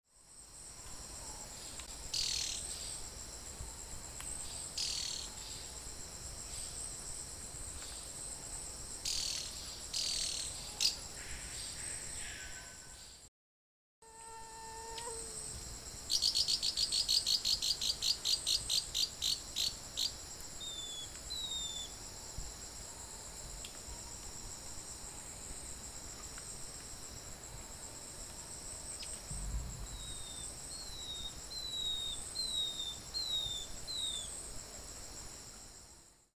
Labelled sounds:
Rufous-bellied Antwren (Isleria guttata)
- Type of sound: alarm call
- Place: French Guiana camp Aya, Trinité Nature Reserve, French Guiana
- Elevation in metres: 150
- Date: 2009-10-25 12:15